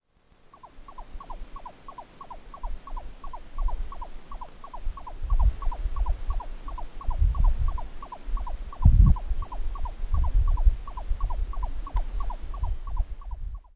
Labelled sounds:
Golden Nightjar (Caprimulgus eximius)
- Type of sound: song
- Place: Diabel, Khelkom, Senegal
- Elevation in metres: 35
- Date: 2016-03-27 21:00